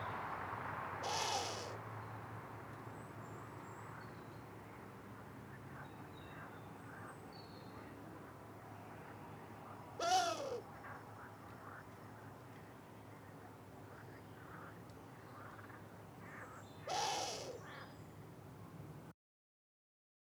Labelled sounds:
Long-eared Owl (Asio otus)
- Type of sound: call